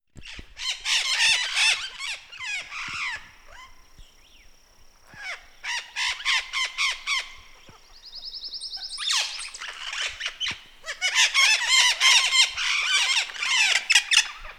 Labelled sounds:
Cuban Amazon (Amazona leucocephala)
- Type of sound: call
- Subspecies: bahamensis
- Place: South Abaco, Bahamas
- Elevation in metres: 10
- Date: 2010-04-05 08:00